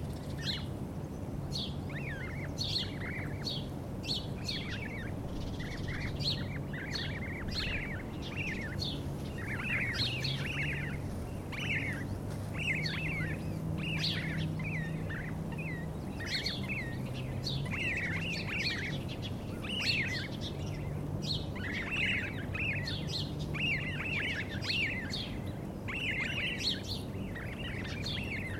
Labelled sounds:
Grey Hypocolius (Hypocolius ampelinus)
- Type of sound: call